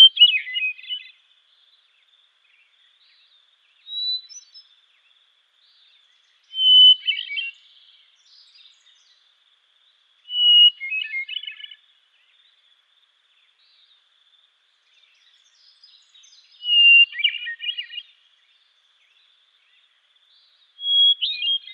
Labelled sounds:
Hermit Thrush (Catharus guttatus)